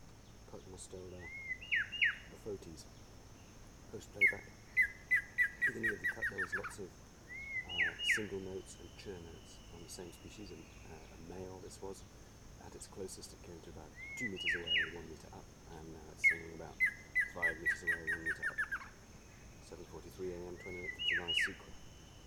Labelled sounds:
White-lined Antbird (Myrmoborus lophotes)
- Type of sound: ? song